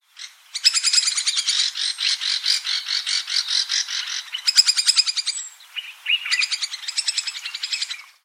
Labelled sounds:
Cardinal Woodpecker (Dendropicos fuscescens)
- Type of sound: alarm call, call
- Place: Bathurst, South Africa
- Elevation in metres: 260
- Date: 2018-07-07 08:09
- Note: Pair calling from high up in a stand of Eucalyptus